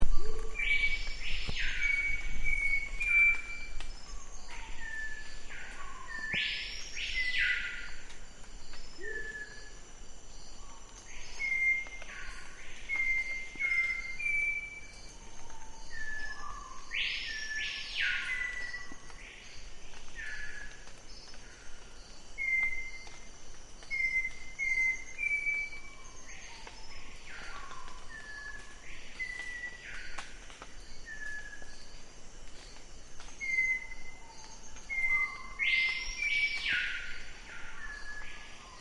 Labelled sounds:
Southern Nightingale-Wren (Microcerculus marginatus)
- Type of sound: song
- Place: Cristalino Jungle Lodge, MT, Brazil
- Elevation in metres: 260
- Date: 2011-10-16 07:49
- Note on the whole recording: Along the Haffer trail. Repeated song phrase that's usually part of a longer strophe